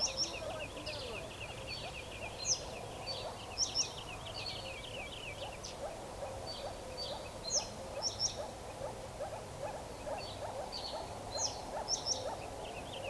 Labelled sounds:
Common Reed Bunting (Emberiza schoeniclus)
- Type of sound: song